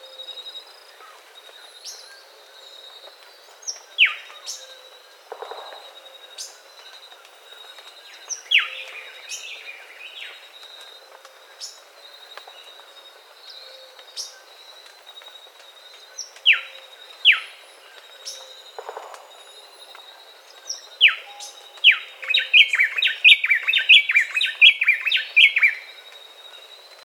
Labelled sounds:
Buff-breasted Wren (Cantorchilus leucotis)